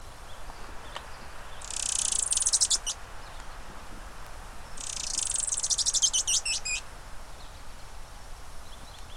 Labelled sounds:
Green-bellied Hummingbird (Saucerottia viridigaster)
- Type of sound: call
- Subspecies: cupreicauda
- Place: Gran Sabana northern side, Bolivar, Venezuela
- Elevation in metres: 1100
- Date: 2002-07-29 07:30
- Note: ID certainty 50%. (Archiv. tape 155 side B track 10 seq. A)